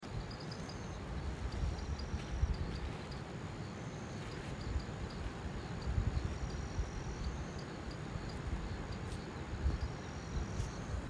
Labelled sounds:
Black-fronted Dotterel (Elseyornis melanops)
- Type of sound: alarm call
- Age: adult
- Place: Lake Argyle, Shire of Wyndham-East Kimberley, Western Australia, Australia
- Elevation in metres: 150
- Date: 2023-07-02 08:00
- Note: A bird making an alarm call